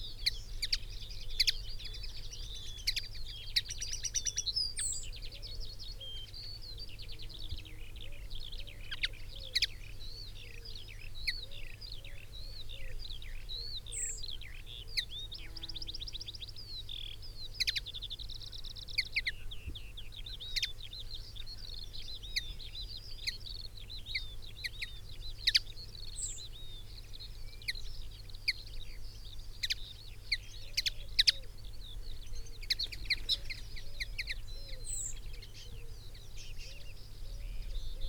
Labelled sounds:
Common Linnet (Linaria cannabina)